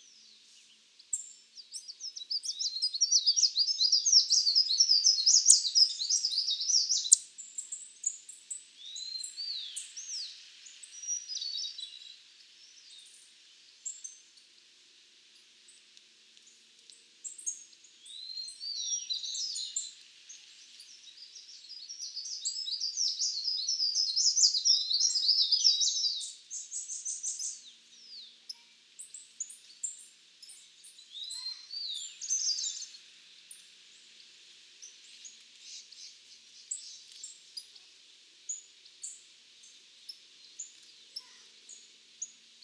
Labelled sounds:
Collared Whitestart (Myioborus torquatus)
- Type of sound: song
- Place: Mirador de Quetzales, km70 Cerro de la Muerte, San José, Costa Rica
- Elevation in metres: 2750
- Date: 2010-03-18 09:00
- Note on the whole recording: (Background: Black-billed N Thrush, Rufous-collared Sparrow)